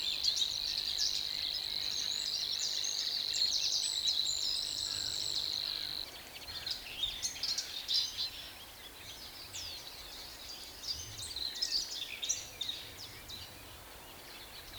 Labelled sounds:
Savi's Warbler (Locustella luscinioides)
- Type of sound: song